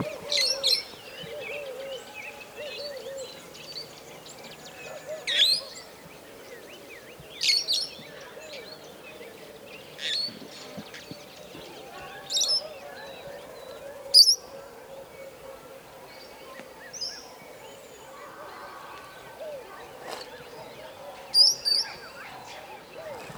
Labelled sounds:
Meyer's Parrot (Poicephalus meyeri)
- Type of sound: song
- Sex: male
- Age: adult
- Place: West Kanyada (near Rodi Kopany), Asego, Homa Bay County, Kenya
- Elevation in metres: 1400
- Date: 2023-06-04 07:00